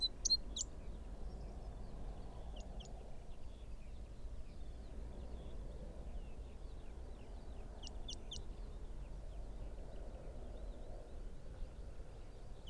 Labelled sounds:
Corn Bunting (Emberiza calandra)
- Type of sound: song
- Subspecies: calandra
- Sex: male
- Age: adult
- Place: Ryedale District (near West Lutton), North Yorkshire, England, United Kingdom
- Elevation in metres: 90
- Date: 2022-04-11 07:54